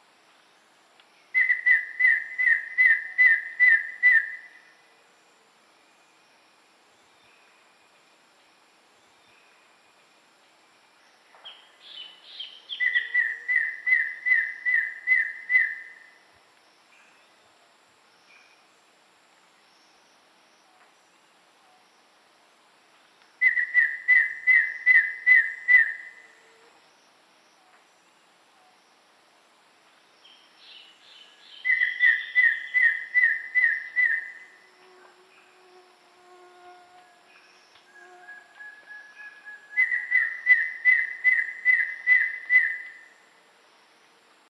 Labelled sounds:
Goeldi's Antbird (Percnostola goeldii)
- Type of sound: song